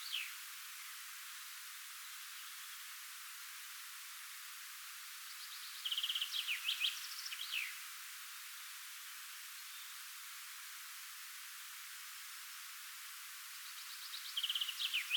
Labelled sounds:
Common Chaffinch (Fringilla coelebs)
- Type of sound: song